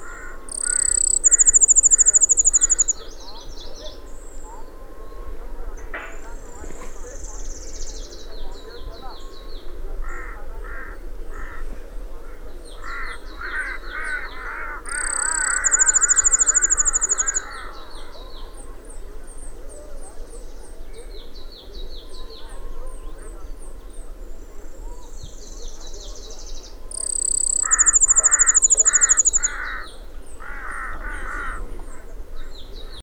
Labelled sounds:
Lemon-rumped Warbler (Phylloscopus chloronotus)
- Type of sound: song